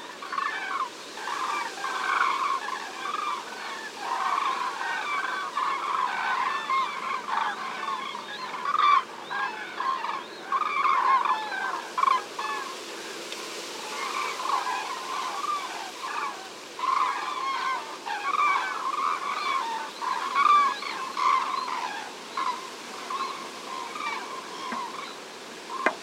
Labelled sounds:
Common Crane (Grus grus)
- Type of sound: call